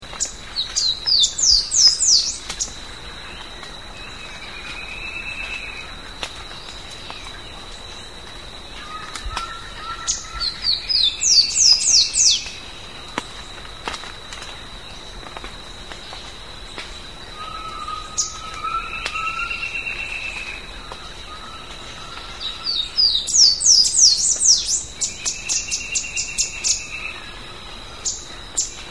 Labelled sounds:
Golden-crowned Warbler (Basileuterus culicivorus)
- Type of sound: call, song
- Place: Estancia Las Madres, Santa Cruz, Bolivia
- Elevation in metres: 500
- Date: 1994-03-10 6:00
- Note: In very low second growth